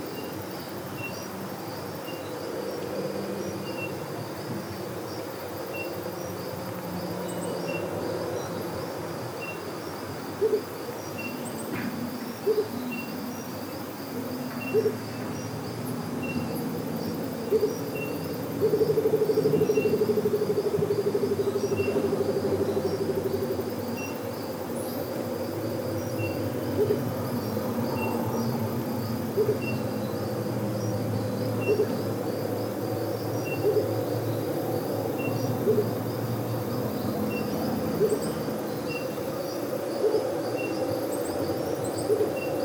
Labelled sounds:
Amazonian Motmot (Momotus momota)
- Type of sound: song